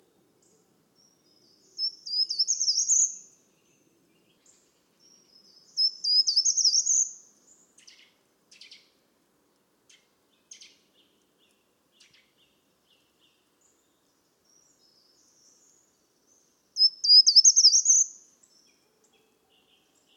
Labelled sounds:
Short-toed Treecreeper (Certhia brachydactyla)
- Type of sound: song
- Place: Raizeux, Yvelines, Île-de-France, France
- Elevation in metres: 150
- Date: 2020-02-18 08:00